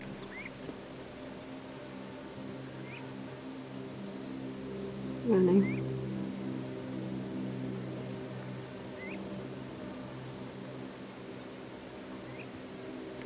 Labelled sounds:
LeConte's Thrasher (Toxostoma lecontei)
- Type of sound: call
- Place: Fish Slough Road, Mono County, California, United States
- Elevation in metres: 1400
- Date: 2015-07-12 10:50
- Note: Calls by a Le Conte's thrasher along Fish Slough Road near lat = +37 36' 44", lon = -118 25' 39". Coordinates measured with the GPS app on an iPhone 5S. Seen and photographed at a range of about 50 meters. Uncommon at this location, which is near the northern edge of its range in California. Kathi Ellsworth's voice is audible 5 seconds into the recording: she noted that the bird was running among the bushes. Equipment: Olympus LS-10S, a Telinga 22 inch dish, and a Sennheiser ME62 microphone